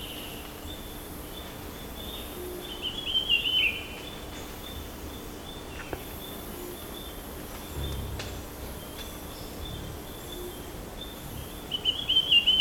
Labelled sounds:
Rufous-browed Peppershrike (Cyclarhis gujanensis)